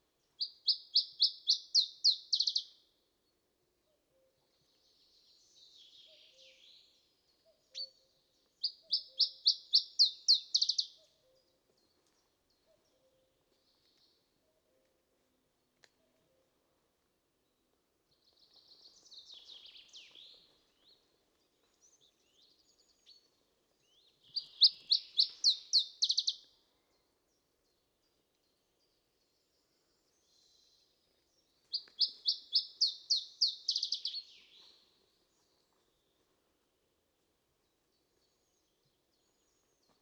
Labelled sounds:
Iberian Chiffchaff (Phylloscopus ibericus)
- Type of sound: song
- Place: Fontainebleau, Seine-et-Marne, Île-de-France, France
- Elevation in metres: 130
- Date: 2020-05-18 06:00